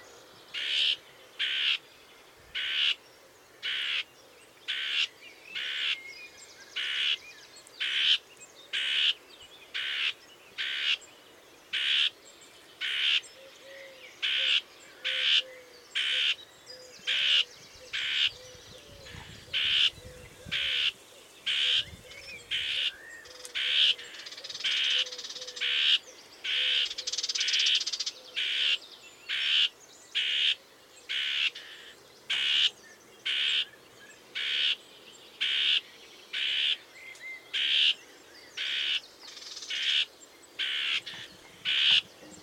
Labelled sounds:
Common Whitethroat (Curruca communis)
- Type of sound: alarm call